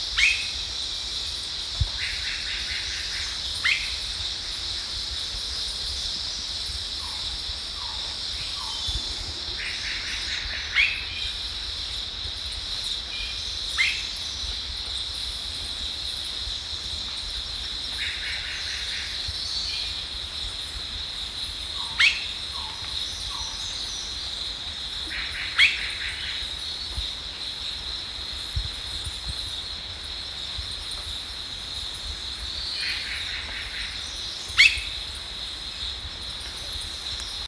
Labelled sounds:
Makira Honeyeater (Meliarchus sclateri)
- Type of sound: call